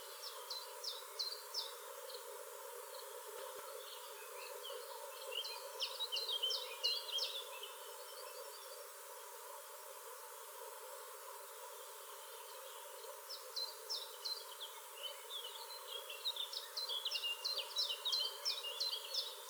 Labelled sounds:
Common Chiffchaff (Phylloscopus collybita)
- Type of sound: song